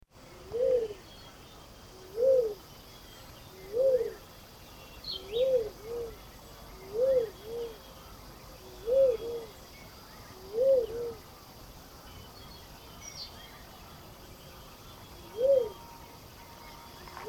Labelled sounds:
Barred Cuckoo-Dove (Macropygia unchall)
- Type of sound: call
- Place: Lava6, Darjeeling, West Bengal, India
- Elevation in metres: 2000
- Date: 2016-05-23 06:30
- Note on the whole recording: A second bird responds in this recording